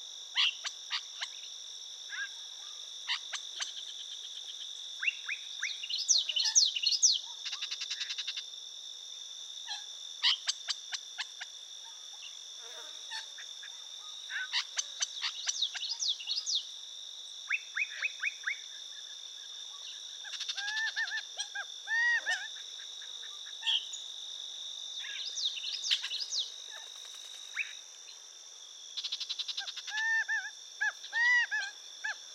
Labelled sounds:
Common Yellowthroat (Geothlypis trichas)
- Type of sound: song